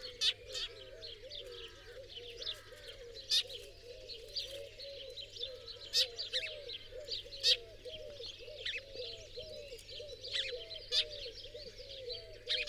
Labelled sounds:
Eurasian Tree Sparrow (Passer montanus)